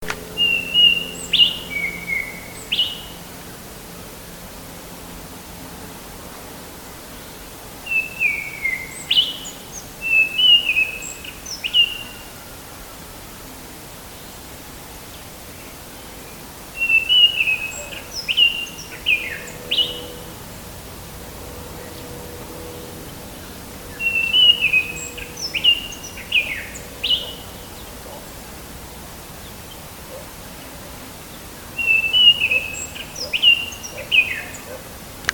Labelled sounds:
Orange Ground Thrush (Geokichla gurneyi)
- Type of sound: song
- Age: adult
- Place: Marutswa Forest, Bulwer, KwaZulu-Natal, South Africa
- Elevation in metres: 1500
- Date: 2019-11-15 07:30
- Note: A bird responding to playback, calling from within the forest canopy